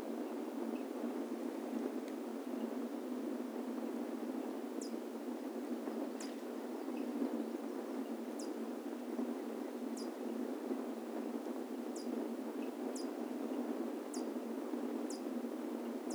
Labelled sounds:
Glowing Puffleg (Eriocnemis vestita)
- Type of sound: song
- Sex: male
- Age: adult
- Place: Cerro Páramo de Miraflores, Colombia
- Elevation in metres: 3400
- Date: 2024-03-01 07:30